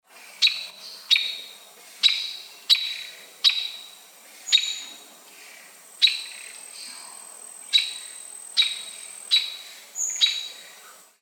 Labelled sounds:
Pale-legged Hornero (Furnarius leucopus)
- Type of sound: call
- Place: Peru ARCC, Madre de Dios, Peru
- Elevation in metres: 240
- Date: 2013-02-27 09:18